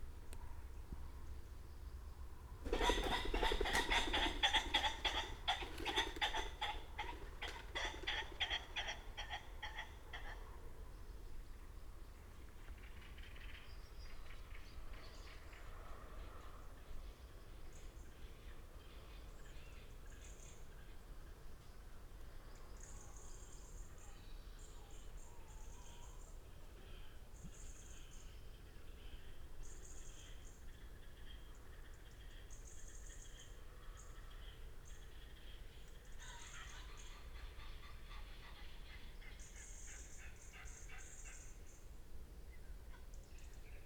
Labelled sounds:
Common Pheasant (Phasianus colchicus)
- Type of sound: call
- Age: adult
- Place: Ryedale District, (near West Lutton), North Yorkshire, England, United Kingdom
- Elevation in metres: 100
- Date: 2020-11-25 08:09